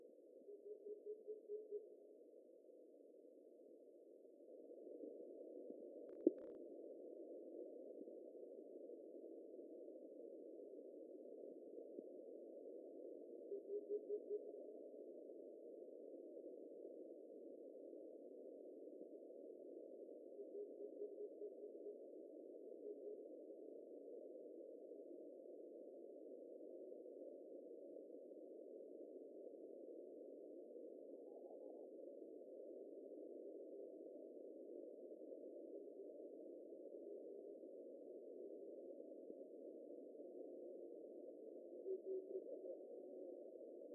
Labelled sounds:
Oriental Cuckoo (Cuculus optatus)
- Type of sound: song
- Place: Erimo-chō, Hokkaidō, Japan
- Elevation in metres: 60
- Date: 2015-07-04 11:00
- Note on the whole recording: Very low volume. The Dove is at the very end. Both the Cuckoo and the Dove were far away from the path. Low and high pass filter applied in processing to isolate the song